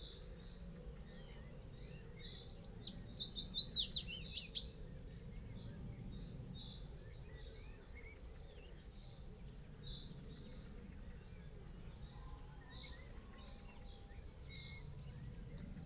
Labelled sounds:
Willow Warbler (Phylloscopus trochilus)
- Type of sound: song
- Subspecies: trochilus
- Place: Ryedale District, (near West Lutton), North Yorkshire, England, United Kingdom
- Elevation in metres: 100
- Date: 2021-05-02 06:30